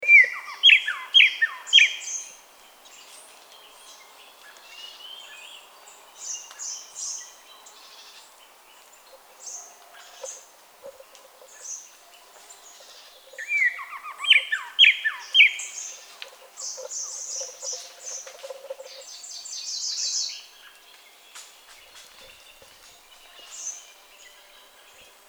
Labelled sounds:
Spotted Wren (Campylorhynchus gularis)
- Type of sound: song
- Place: Reserva de la Chara Pinta (Tufted Jay Preserve), Sinaloa, Mexico
- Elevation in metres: 2200
- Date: 2015-04-15 09:07